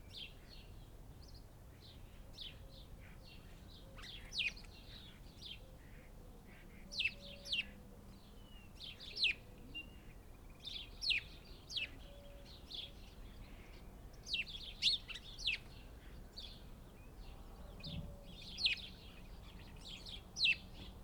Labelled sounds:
House Sparrow (Passer domesticus)
- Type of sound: call